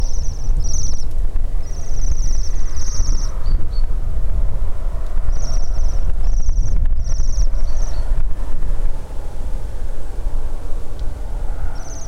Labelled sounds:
Bohemian Waxwing (Bombycilla garrulus)
- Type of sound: call
- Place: Burton upon Stather, North Lincolnshire, England, United Kingdom
- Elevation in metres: 60
- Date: 2012-11-29 10:00
- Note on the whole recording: flock feeding on hawthorn berries; lots of calling some clicking sounds made by birds breaking off berries